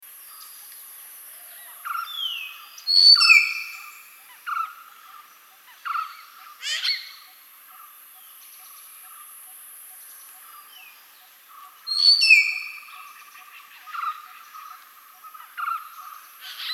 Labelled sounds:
Southern Hill Myna (Gracula indica)
- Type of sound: call
- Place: Thattekad Bird Sanctuary--Urulanthanni, Idukki County, Kerala, India
- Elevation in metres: 60
- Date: 2016-02-01 17:41